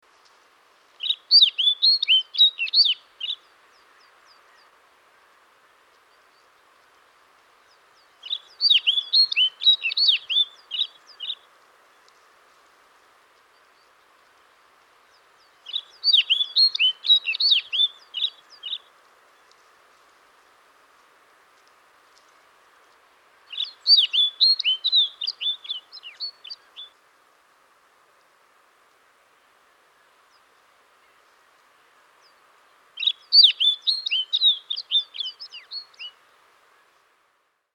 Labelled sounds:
Snow Bunting (Plectrophenax nivalis)
- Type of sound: song
- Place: Varangi, Norway
- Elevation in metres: 0
- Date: 2003-05-31 07:30